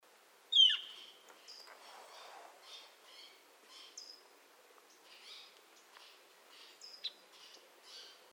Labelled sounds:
Gilded Flicker (Colaptes chrysoides)
- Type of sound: call
- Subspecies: chrysoides
- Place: Rio El Aguajo, near San Antonio de la Sierra, Baja Sur, Mexico
- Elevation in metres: 750
- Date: 2019-02-21 11:43